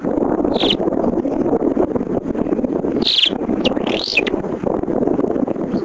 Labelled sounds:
Grey-breasted Martin (Progne chalybea)
- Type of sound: call
- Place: La Mucuy, Sierra Nevada NP, Merida, Venezuela
- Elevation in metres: 1700
- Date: 2000-05-02 00:00